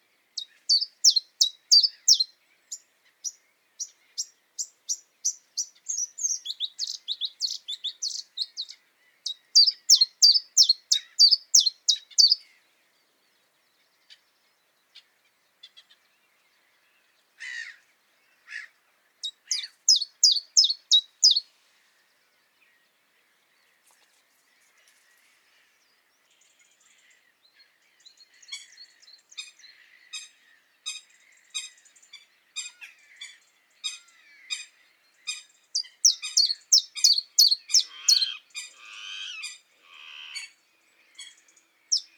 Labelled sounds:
Common Chiffchaff (Phylloscopus collybita)
- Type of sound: song